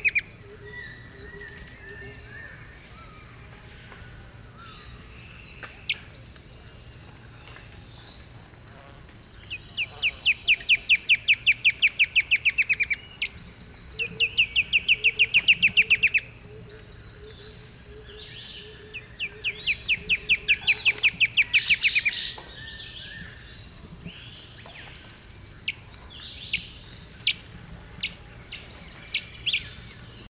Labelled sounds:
Moustached Antwren (Myrmotherula ignota)
- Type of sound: song